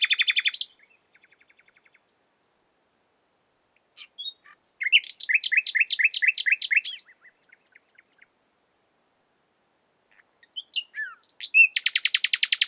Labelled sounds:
Common Nightingale (Luscinia megarhynchos)
- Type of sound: song